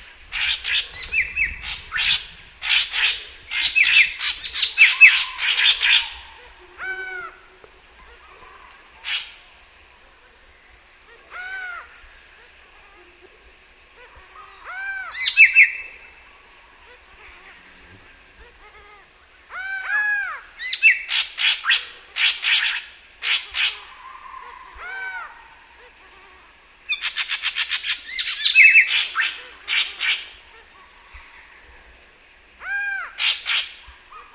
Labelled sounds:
Greater Racket-tailed Drongo (Dicrurus paradiseus)